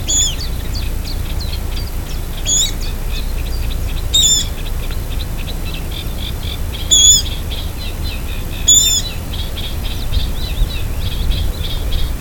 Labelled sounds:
Water Rail (Rallus aquaticus)